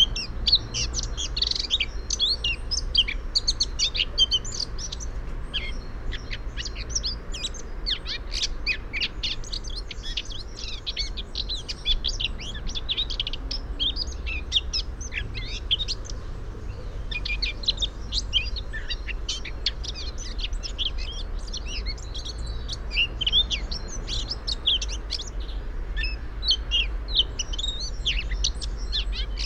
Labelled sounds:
Eurasian Blackcap (Sylvia atricapilla)
- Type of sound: song